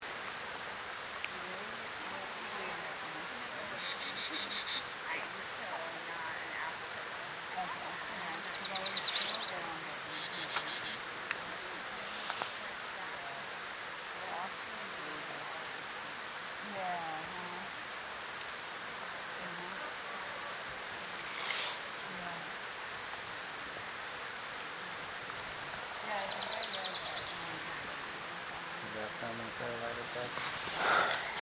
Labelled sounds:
Costa's Hummingbird (Calypte costae)
- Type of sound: flight call, song
- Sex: male
- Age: adult
- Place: Bill Williams NWR, Parker, La Paz County, Arizona, United States
- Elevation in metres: 140
- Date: 2021-04-01 10:30
- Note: About 5-10m away in desert wash